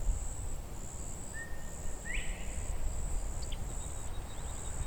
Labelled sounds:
Northern Bobwhite (Colinus virginianus)
- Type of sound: song
- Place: Three Lakes WMA, Kenansville, Osceola, Florida, United States
- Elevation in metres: 20
- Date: 2016-05-01 11:47
- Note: Singing from about 100 yards away, from ground in flatwoods